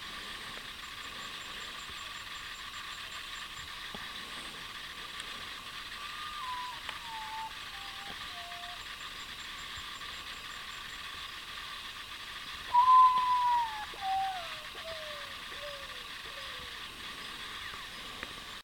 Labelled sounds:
Common Potoo (Nyctibius griseus)
- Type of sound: song